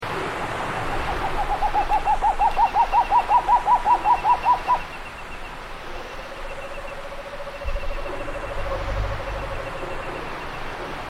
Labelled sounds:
Long-tufted Screech Owl (Megascops sanctaecatarinae)
- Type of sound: song
- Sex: female, male
- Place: Arroyo Aguará, Reserva de Usos Múltiples Guaraní, departamento. Guaraní, Misiones, Argentina
- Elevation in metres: 440
- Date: 2005-10-04 19:35
- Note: El 4 de octubre 2005 entre las 19:30-20:00 hs, hembra y macho de Megascops sanctaecatarinae grabados junto al arroyo Aguará en la Reserva de Usos Múltiples Guaraní, departamento Guaraní, Misiones Argentina